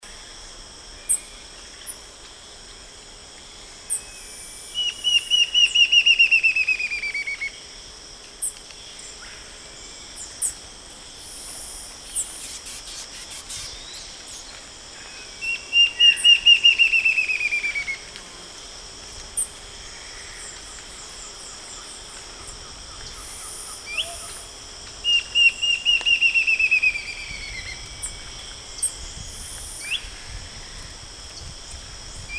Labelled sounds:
Duida Woodcreeper (Lepidocolaptes duidae)
- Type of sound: song
- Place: San Lorenzo, Loreto, Peru
- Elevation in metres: 160
- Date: 2013-06-11 11:30